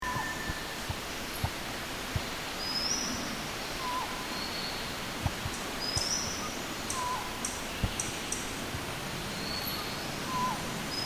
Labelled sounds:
Philippine Oriole (Oriolus steerii)
- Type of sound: song
- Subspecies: basilanicus
- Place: Mindanao; Zamboanga, Pasonanca Watershed Reserve, Cabonegro, Philippines
- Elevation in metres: 650
- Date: 2009-12-09